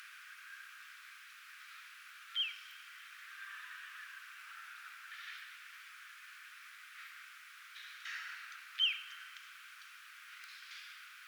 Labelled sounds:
Little Ringed Plover (Charadrius dubius)
- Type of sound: nocturnal flight call
- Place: Osona (near Prats de Lluçanès), Barcelona, Catalunya, Spain
- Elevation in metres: 700
- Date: 2022-04-17 22:17